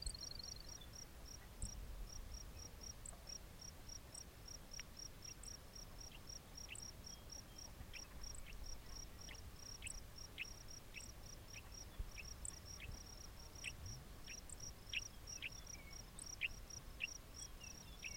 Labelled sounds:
Baird's Sparrow (Centronyx bairdii)